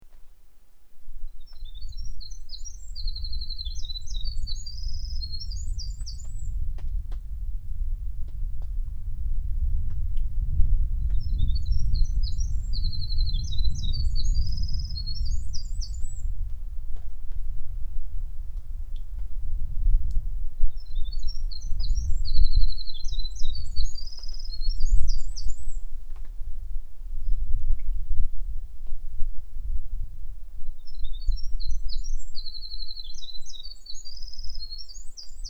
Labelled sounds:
Winter Wren (Troglodytes hiemalis)
- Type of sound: song
- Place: Keene (near Keene Valley), Essex County, New York, United States
- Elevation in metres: 1400
- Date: 2018-06-19 05:30
- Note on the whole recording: Recorded on a Tascam DR-05 with a Polsen SCL-1075. Individual heard singing from brush. Heavy wind and overcast/foggy morning. Wind is very present on recording